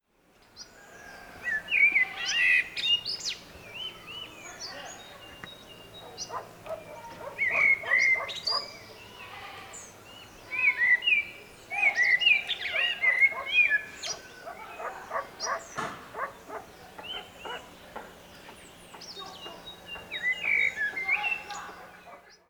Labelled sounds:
Common Blackbird (Turdus merula)
- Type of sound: call, song
- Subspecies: mauritanicus
- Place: Ain Soltane, Ghardimaou, Gouvernorat de Jendouba, Tunisia
- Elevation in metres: 750
- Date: 2015-05-14 17:00